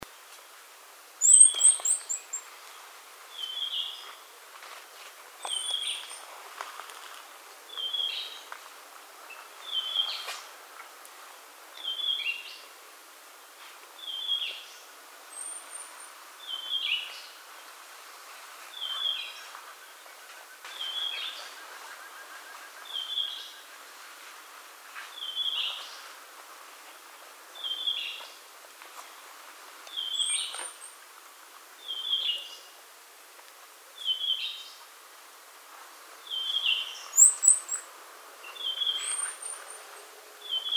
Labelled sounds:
Band-tailed Fruiteater (Pipreola intermedia)
- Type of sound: song
- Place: Tablas Monte Rd, Cochabamba, Bolivia
- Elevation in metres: 2700
- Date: 2008-09-14 13:30
- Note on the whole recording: Response to playback from a male in humid temperate forest